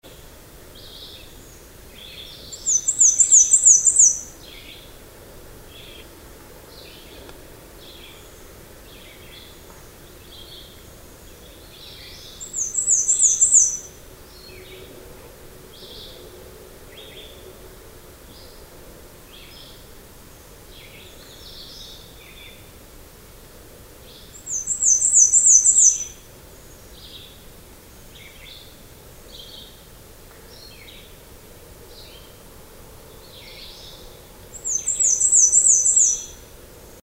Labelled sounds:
Black-and-white Warbler (Mniotilta varia)
- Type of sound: song
- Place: Big South Fork of Cumberland River overlook, Tennessee, United States
- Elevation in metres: 300
- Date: 2011-06-08